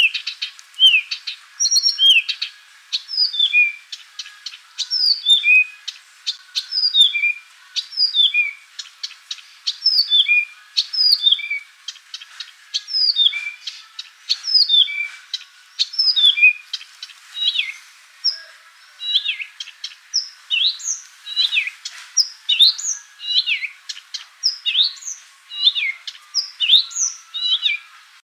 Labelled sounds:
Blyth's Reed Warbler (Acrocephalus dumetorum)
- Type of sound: song